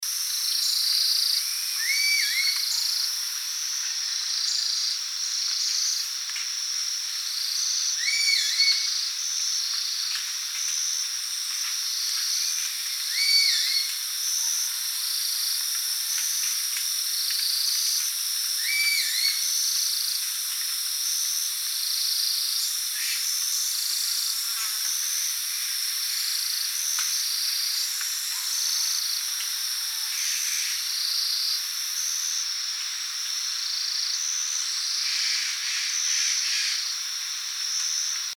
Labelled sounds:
Yellowish Bulbul (Hypsipetes everetti)
- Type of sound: call
- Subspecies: everetti
- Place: Near waterfall trail, Samar National Park, Eastern Visayas, Philippines
- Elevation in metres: 190
- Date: 2020-02-22 10:03